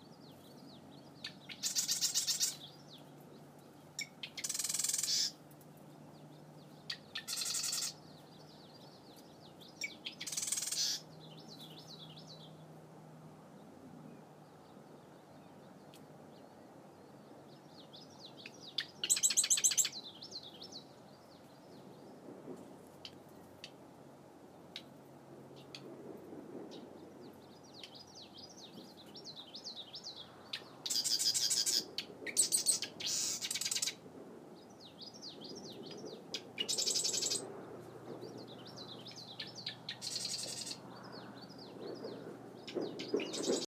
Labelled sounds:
Marsh Wren (Cistothorus palustris)
- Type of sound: song